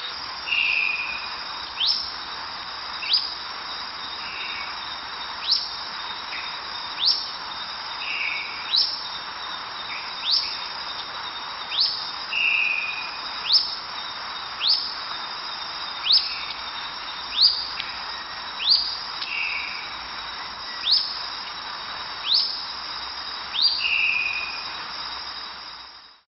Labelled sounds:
Brown Tinamou (Crypturellus obsoletus)
- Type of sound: song